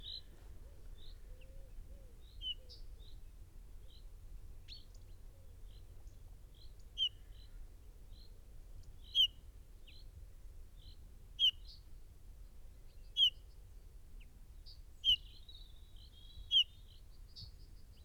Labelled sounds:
Eurasian Bullfinch (Pyrrhula pyrrhula)
- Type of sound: call
- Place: Ryedale District (near West Lutton), North Yorkshire, England, United Kingdom
- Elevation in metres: 100
- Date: 2016-03-13 07:36